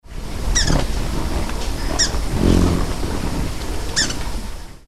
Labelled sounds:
Brazilian Ruby (Clytolaema rubricauda)
- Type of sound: song
- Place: PN Itatiaia-Hotel Simon, Rio de Janeiro, Brazil
- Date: 2004-02-25